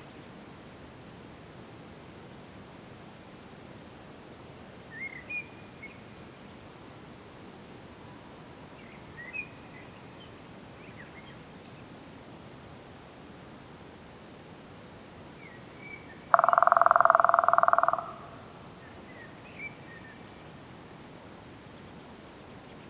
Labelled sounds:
Grey-headed Woodpecker (Picus canus)